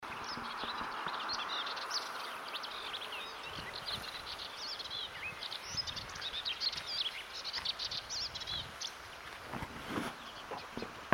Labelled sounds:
Melodious Warbler (Hippolais polyglotta)
- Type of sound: song
- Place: Tierra de Alba, Salamanca (near Alba de Tormes), Salamanca, Castilla y León, Spain
- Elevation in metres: 800
- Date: 2021-05-19 10:00
- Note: Laguna permanente, al lado del Rio Tormes